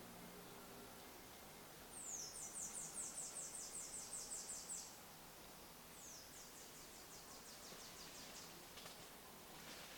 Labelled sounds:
Montane Woodcreeper (Lepidocolaptes lacrymiger)
- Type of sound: song
- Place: Gachantivá, Boyacá, Colombia
- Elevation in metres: 2500
- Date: 2019-08-01 07:45